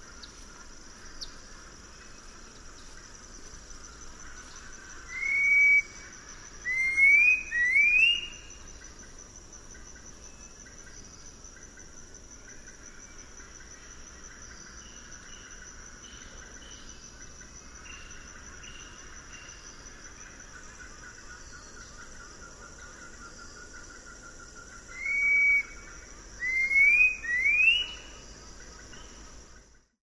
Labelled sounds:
Fraser's Rufous Thrush (Stizorhina fraseri)
- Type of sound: song